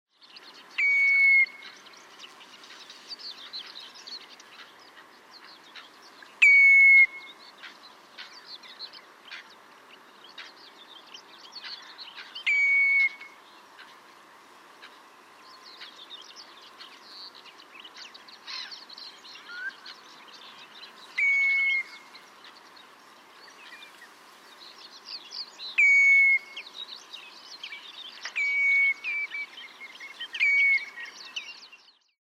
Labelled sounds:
Common Redshank (Tringa totanus)
- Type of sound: call
- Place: Paardenschor, Kallo, Oost-Vlaanderen, Belgium
- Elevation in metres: 0
- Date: 2018-05-20 10:30
- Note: Long whistles of a bird on the ground